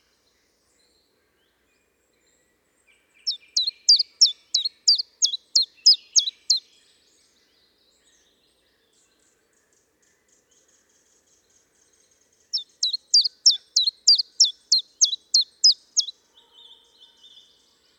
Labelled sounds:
Common Chiffchaff (Phylloscopus collybita)
- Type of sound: song